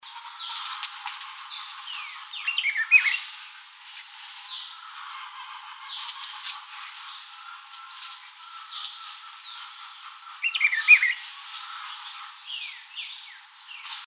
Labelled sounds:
Rufous-browed Peppershrike (Cyclarhis gujanensis)
- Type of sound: song
- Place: Predio San Miguel - Elías, Huila, Colombia
- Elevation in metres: 1300
- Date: 2022-01-08 13:00